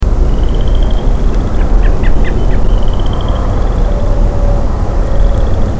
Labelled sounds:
American Robin (Turdus migratorius)
- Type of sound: call
- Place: Wood Buffalo (near Fort McMurray), Division No. 16, Alberta, Canada
- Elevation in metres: 260
- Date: 2013-06-07 22:00